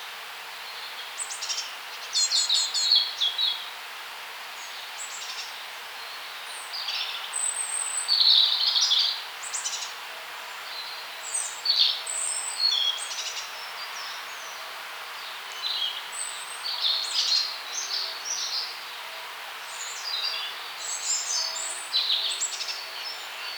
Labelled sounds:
Great Tit (Parus major)